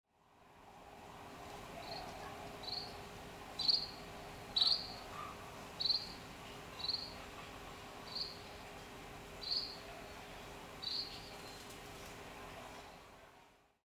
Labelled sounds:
White-rumped Munia (Lonchura striata)
- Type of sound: flight call
- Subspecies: swinhoei
- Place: Tianlin Community, Shanghai, China
- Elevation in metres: 10
- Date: 2022-06-23 18:36